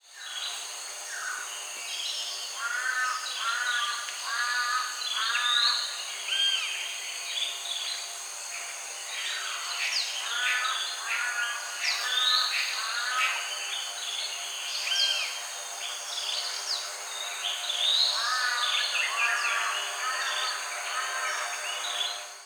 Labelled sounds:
Large-billed Crow (Corvus macrorhynchos)
- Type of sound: call
- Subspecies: macrorhynchos
- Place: Jenut Muda, Taman Negara Pahang, Malaysia
- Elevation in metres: 80
- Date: 2023-08-29 08:00